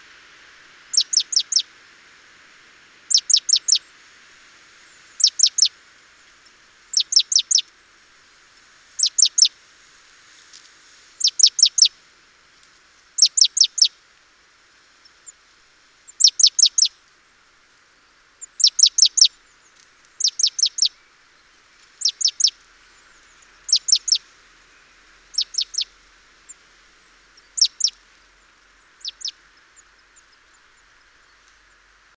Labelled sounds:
Great Tit (Parus major)
- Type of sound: alarm call